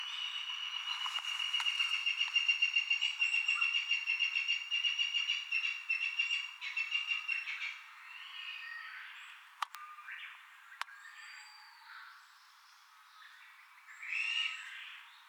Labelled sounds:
Okinawa Rail (Hypotaenidia okinawae)
- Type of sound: call
- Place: Kunigami, Kunigami-gun, Okinawa, Japan
- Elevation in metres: 360
- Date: 2019-05-13 06:25